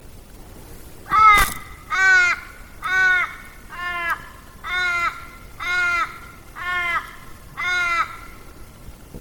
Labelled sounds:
Australian Raven (Corvus coronoides)
- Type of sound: call
- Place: Idalia NP, Queensland, Australia
- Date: 2009-06-25